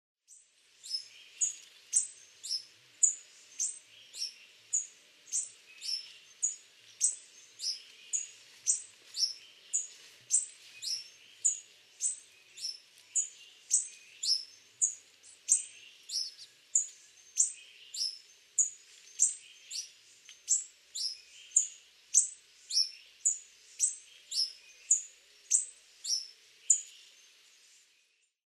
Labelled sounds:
Lazuline Sabrewing (Campylopterus falcatus)
- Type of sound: song
- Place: San Antonio area, Perija, Cesar, Colombia
- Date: 2021-11-09 11:30